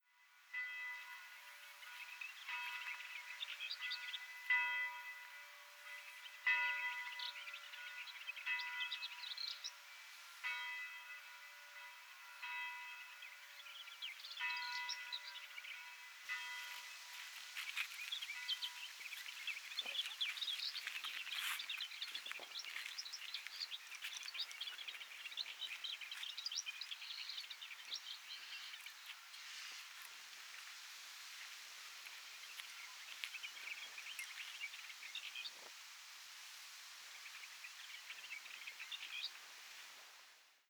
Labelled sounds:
Booted Warbler (Iduna caligata)
- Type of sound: song
- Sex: male
- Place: Hel, Powiat pucki, Pomorskie, Poland
- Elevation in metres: 0
- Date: 2021-06-02 12:00
- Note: HPF 1300 Hz, 12dB, 7th record for Poland, bird found by Zbigniew Kajzer